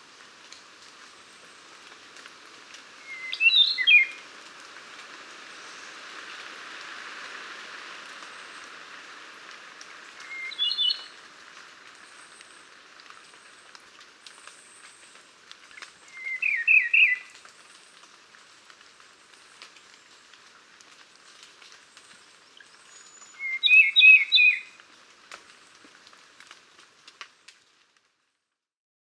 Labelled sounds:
Ryukyu Robin (Larvivora komadori)
- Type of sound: song